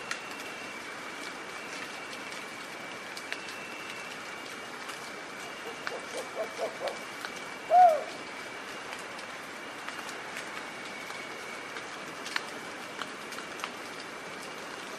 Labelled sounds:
Rufous-banded Owl (Strix albitarsis)
- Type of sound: song